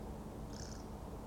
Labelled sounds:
Mistle Thrush (Turdus viscivorus)
- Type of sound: nocturnal flight call
- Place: Précy-sous-Thil, Côte-d'Or, Bourgogne-Franche-Comté, France
- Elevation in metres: 320
- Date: 2020-11-05 02:28